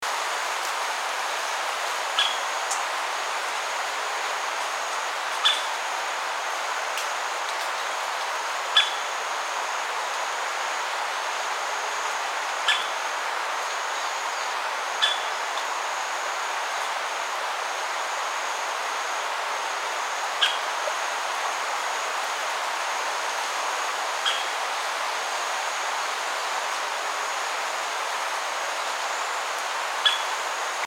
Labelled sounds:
Lineated Woodpecker (Dryocopus lineatus)
- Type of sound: call
- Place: Near La Concordia, Chiapas (area 2), Mexico
- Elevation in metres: 750
- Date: 2015-03-16 16:19